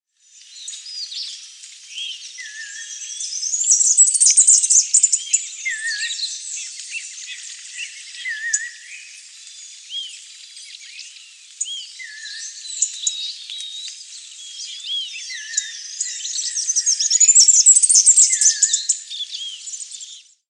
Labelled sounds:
Three-banded Warbler (Basileuterus trifasciatus)
- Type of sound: song
- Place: Macara - Sozoranga, Loja, Ecuador
- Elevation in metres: 600
- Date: 1993-12-22
- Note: ID certainty 100%. (Archiv. tape 23 side B track 6 seq. A)